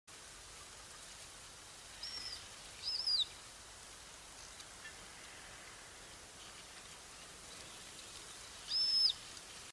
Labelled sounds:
Montagu's Harrier (Circus pygargus)
- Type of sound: call
- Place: bollullos par del condado, huelva, andalucía, Spain
- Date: 2016-06-25